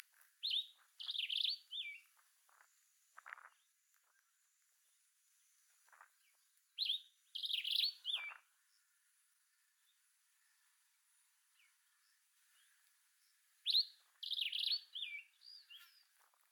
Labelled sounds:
Sombre Greenbul (Andropadus importunus)
- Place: Aberdeen Plain (near Addo), Sarah Baartman District Municipality, Eastern Cape, South Africa
- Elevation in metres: 140
- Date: 2023-12-22 09:30